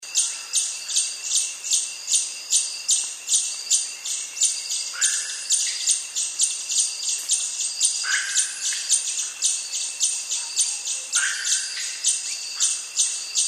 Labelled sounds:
Long-tailed Hermit (Phaethornis superciliosus)
- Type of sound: song
- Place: Brownsweg, Brokopondo, Suriname
- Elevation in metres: 440
- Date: 2017-11-14 08:37
- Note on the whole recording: Lek with 13 males